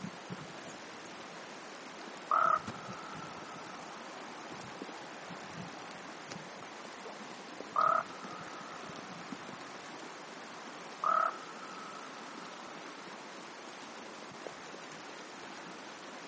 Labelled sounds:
Northern Raven (Corvus corax)
- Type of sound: call